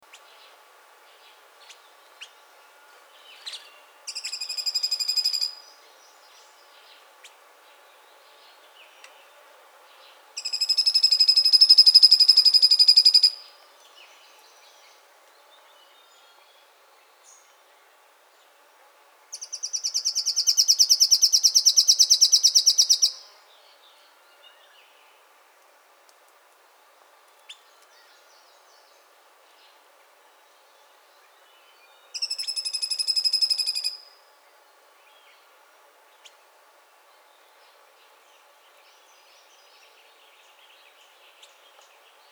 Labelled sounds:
Beautiful Nuthatch (Sitta formosa)
- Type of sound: call, song
- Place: Mishmi, rd up to Muyudia c1500-1700m, Arunachal Pradesh, India
- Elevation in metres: 1500
- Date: 2013-04-09 11:00
- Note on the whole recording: Natural calls and songs whilst feeding - a pair feeding along the branches in the canopy of a tall deciduous tree